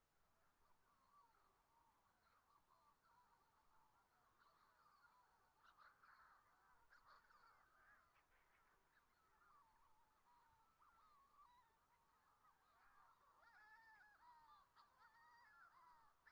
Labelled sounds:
Manx Shearwater (Puffinus puffinus)